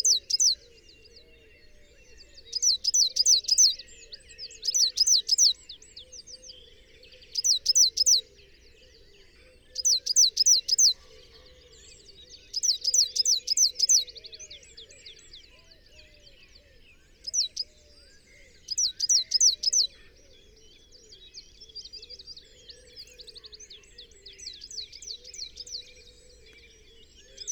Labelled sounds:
Coal Tit (Periparus ater)
- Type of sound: song